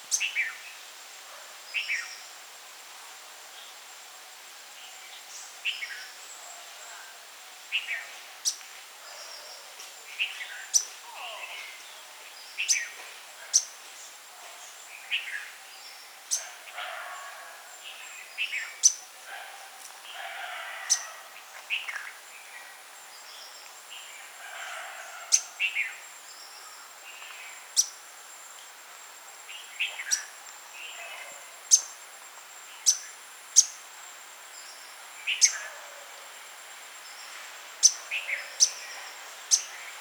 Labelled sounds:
Thick-billed Flowerpecker (Dicaeum agile)
- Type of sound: call
- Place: Nilgala, Sri Lanka
- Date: 2022-02-27 17:27